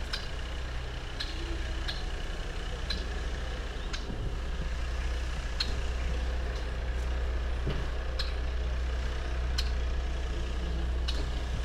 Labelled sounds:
Hooded Oriole (Icterus cucullatus)
- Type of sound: call